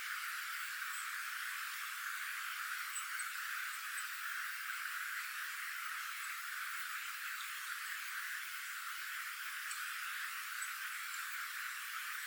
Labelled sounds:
Goldcrest (Regulus regulus)
- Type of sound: call